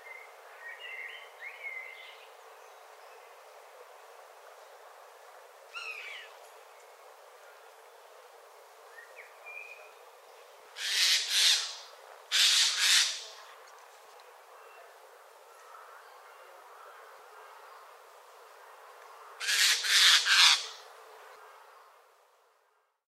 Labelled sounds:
Eurasian Jay (Garrulus glandarius)